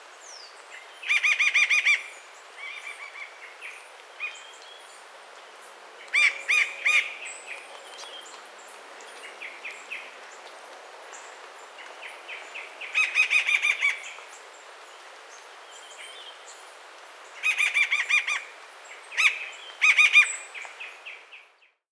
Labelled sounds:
Northern Mountain Cacique (Cacicus leucoramphus)
- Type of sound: call
- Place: Guacamayos Ridge, Napo, Ecuador
- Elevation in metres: 2200
- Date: 2017-09-17 08:00